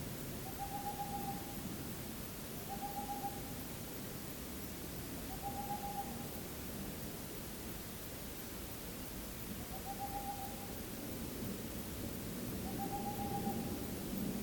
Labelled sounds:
Boreal Owl (Aegolius funereus)